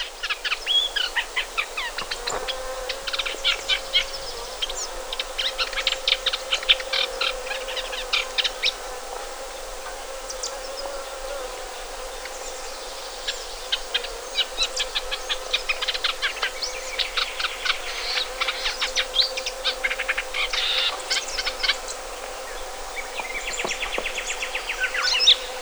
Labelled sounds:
African Reed Warbler (Acrocephalus baeticatus)
- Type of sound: song